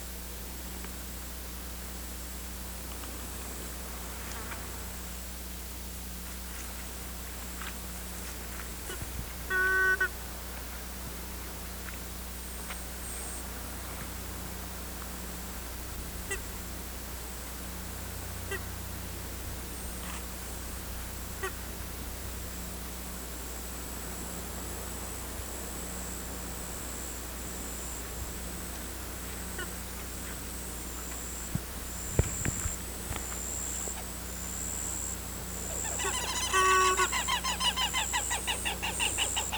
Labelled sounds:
Sharp-tailed Ibis (Cercibis oxycerca)
- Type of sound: alarm call